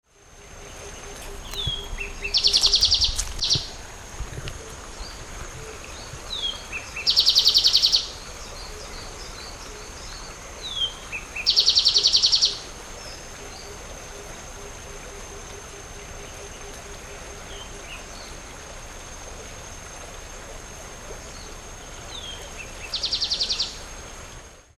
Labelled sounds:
Cinnamon Bracken Warbler (Bradypterus cinnamomeus)
- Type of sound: song
- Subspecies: cinnamomeus
- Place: Kericho Tea Estates, Kenya
- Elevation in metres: 2000
- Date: 2017-12-01 14:00